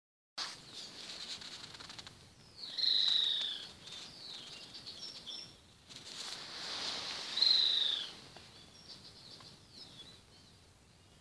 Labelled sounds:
Perija Tapaculo (Scytalopus perijanus)
- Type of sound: call
- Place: Serranía del Perijá. Departamento de Cesar, Municipio de Manaure, Vereda Antonio, El Cinco, Colombia
- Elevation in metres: 2400
- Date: 2014-09-08 09:00
- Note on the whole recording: Have included this population within meridanus, for now, given postulated relationship in Hilty (2003) and Salaman et al. (2007), and bearing in mind the discussion in Donegan & Avendaño-C. (2008), but it is to be described as a new taxon, presumably at species level, shortly